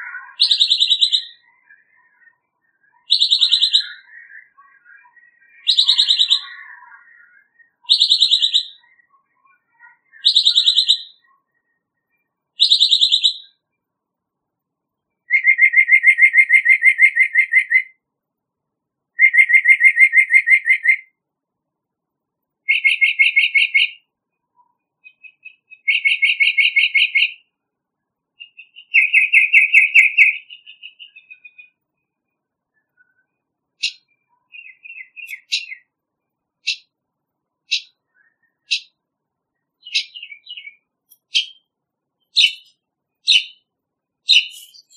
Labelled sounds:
Northern Mockingbird (Mimus polyglottos)
- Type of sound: call